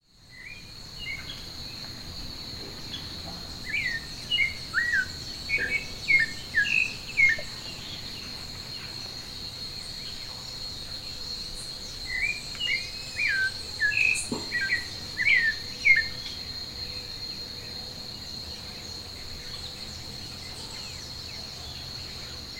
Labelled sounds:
Clay-colored Thrush (Turdus grayi)
- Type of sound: song
- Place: Hotel Tinamú Birding Nature Reserve, Colombia
- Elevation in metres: 1000
- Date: 2016-03-02 15:30
- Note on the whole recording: subcanopy-open area-warm afternoon